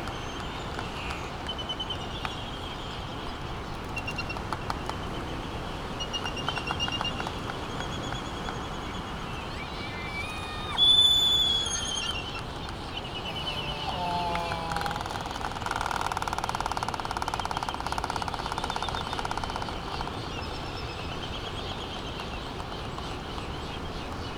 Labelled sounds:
Laysan Albatross (Phoebastria immutabilis)
- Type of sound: display